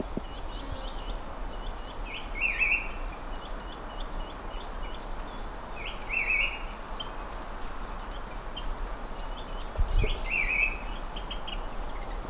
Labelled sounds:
Taiwan Fulvetta (Fulvetta formosana)
- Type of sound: call
- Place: Dasyueshan road, Heping District, Taiwan
- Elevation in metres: 1500
- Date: 2015-03-31 08:30